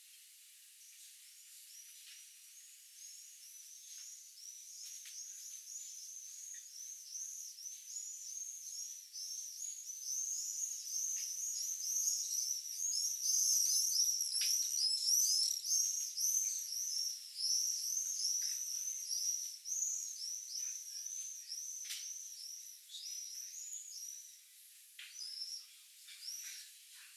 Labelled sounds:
Common Swift (Apus apus)
- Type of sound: song